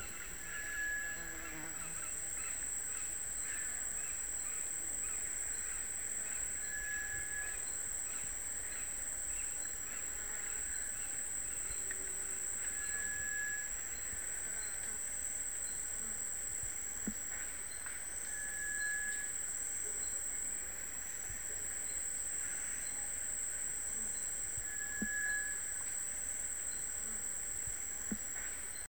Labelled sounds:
Cinereous Tinamou (Crypturellus cinereus)
- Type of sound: call